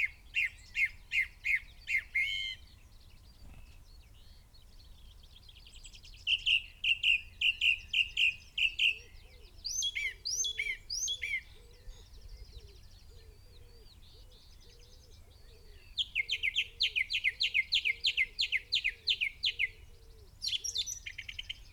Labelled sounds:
Song Thrush (Turdus philomelos)
- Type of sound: song